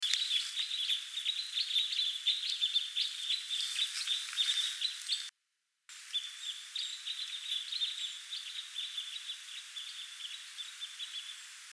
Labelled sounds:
Red Crossbill (Loxia curvirostra)
- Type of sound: flight call
- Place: Biotestjön, near Forsmarks kärnkraftverk, Uppland, Sweden
- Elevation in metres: 50
- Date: 2009-11-08 11:00
- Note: Two fragments of a flock in flight, containing both type C Common Crossbills as well as Parrot Crossbills